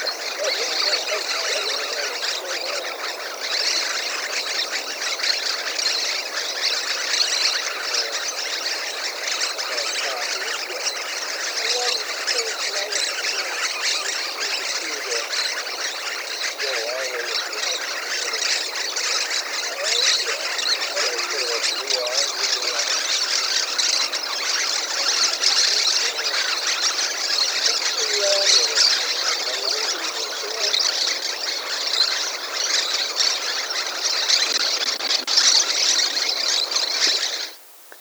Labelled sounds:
Cliff Parakeet (Myiopsitta luchsi)
- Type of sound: call